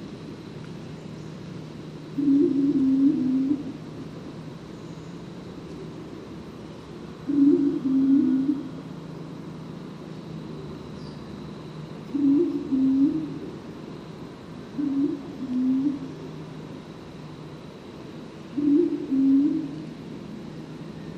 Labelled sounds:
Dark-backed Imperial Pigeon (Ducula lacernulata)
- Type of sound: song